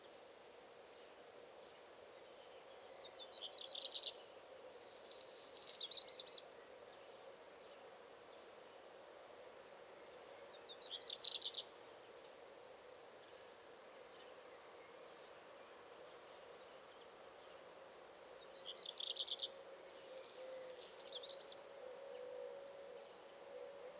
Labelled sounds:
Black Redstart (Phoenicurus ochruros)
- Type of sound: song
- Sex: male
- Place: Panazol, Haute-Vienne, Nouvelle-Aquitaine, France
- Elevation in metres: 300
- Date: 2020-04-01 07:41